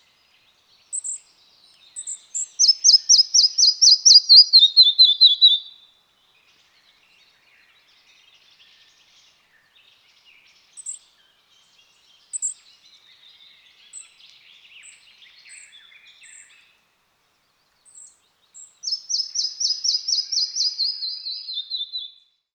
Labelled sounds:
Red-breasted Flycatcher (Ficedula parva)
- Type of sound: song